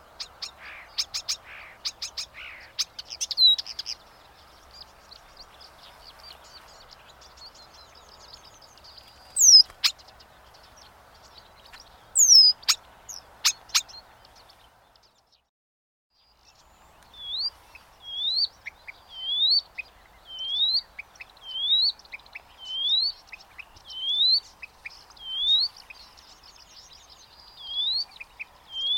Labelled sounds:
Blyth's Reed Warbler (Acrocephalus dumetorum)
- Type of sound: song